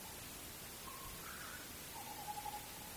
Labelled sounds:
White-browed Scimitar Babbler (Pomatorhinus schisticeps)
- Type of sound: call, song
- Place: (Phnom Aoral) ឃុំ ត្រពាំងជោ, ស្រុកឱរ៉ាល់, ខេត្តកំពង់ស្ពឺ, Cambodia
- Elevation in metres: 1700
- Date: 2015-02-14 15:30